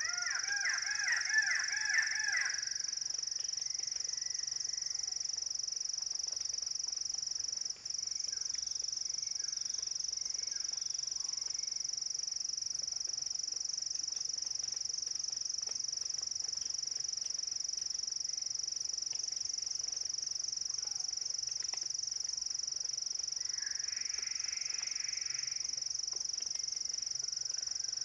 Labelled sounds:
Standardwing (Semioptera wallacii)
- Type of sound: song